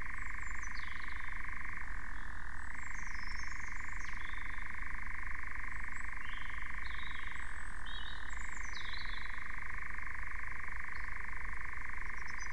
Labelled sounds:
European Nightjar (Caprimulgus europaeus)